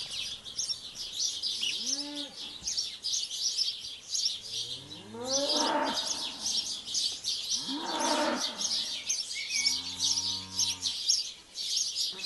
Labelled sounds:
House Sparrow (Passer domesticus)